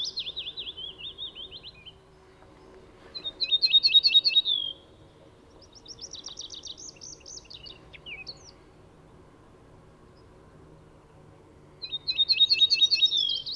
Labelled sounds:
Ortolan Bunting (Emberiza hortulana)